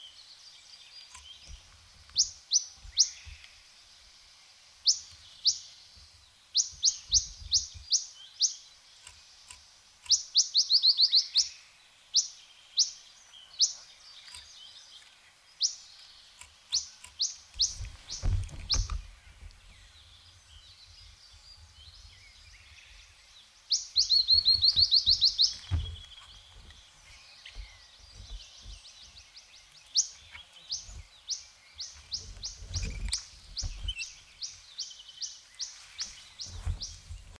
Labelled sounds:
Chinese Leaf Warbler (Phylloscopus yunnanensis)
- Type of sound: call